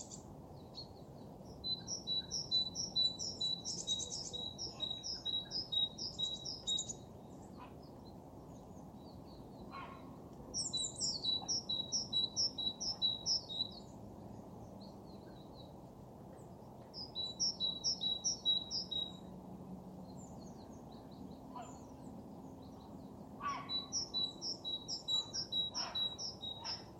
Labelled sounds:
Great Tit (Parus major)
- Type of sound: song